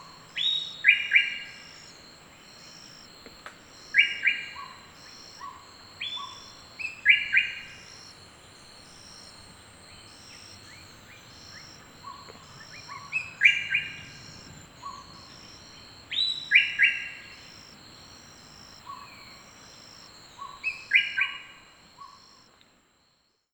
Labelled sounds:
Greater Racket-tailed Drongo (Dicrurus paradiseus)
- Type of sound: song